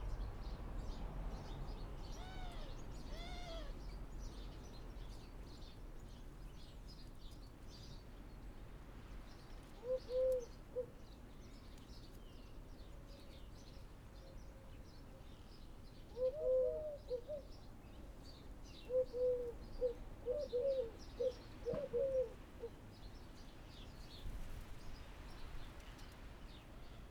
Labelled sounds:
Eurasian Collared Dove (Streptopelia decaocto)